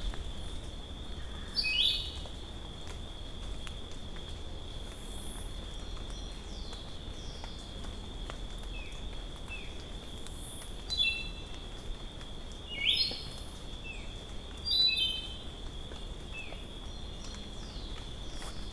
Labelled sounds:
Andean Solitaire (Myadestes ralloides)
- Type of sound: song